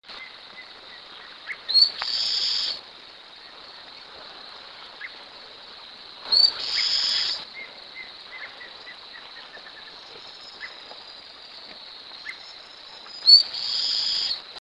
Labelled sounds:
Ochre-rumped Antbird (Drymophila ochropyga)
- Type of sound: song
- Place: APA Capivari Monos, São Paulo, SP, Brazil
- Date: 2009-04-20 06:20